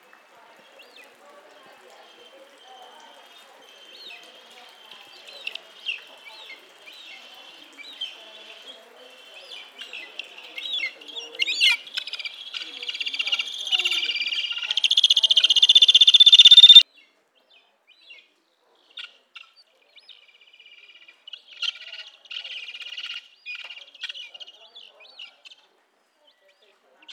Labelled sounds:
Vulturine Guineafowl (Acryllium vulturinum)